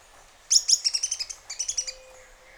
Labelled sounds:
Alagoas Tyrannulet (Phylloscartes ceciliae)
- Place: Lagoa dos Gatos, Pernambuco, Brazil
- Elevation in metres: 550
- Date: 2023-11-21 15:45